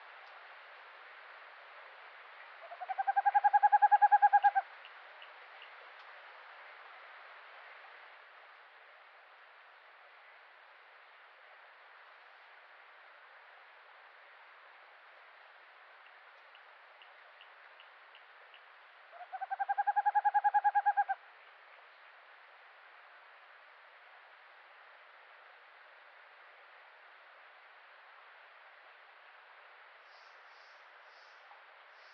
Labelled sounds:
'Santa Marta' Screech-Owl (Megascops sp)
- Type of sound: song
- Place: Cebolletas, Sierra Nevada de Santa Marta, Ciénaga, Magdalena, Colombia
- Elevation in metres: 2500
- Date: 2016-12-16 19:00